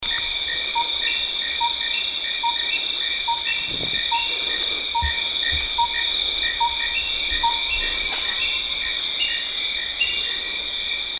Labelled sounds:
Red-rumped Tinkerbird (Pogoniulus atroflavus)
- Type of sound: song
- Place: Korup National Park, Cameroon
- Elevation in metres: 100
- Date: 2012-03-30
- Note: Singing from the canopy